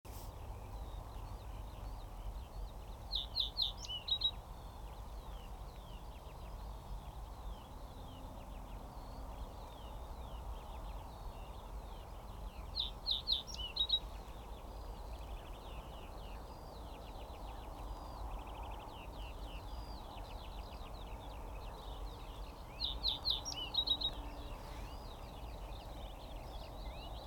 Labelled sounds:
Common Reed Bunting (Emberiza schoeniclus)
- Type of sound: song
- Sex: male
- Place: Angarnsjöängen, Vallentuna Municipality, Stockholms län, Sweden
- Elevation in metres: 10
- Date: 2020-04-27 07:30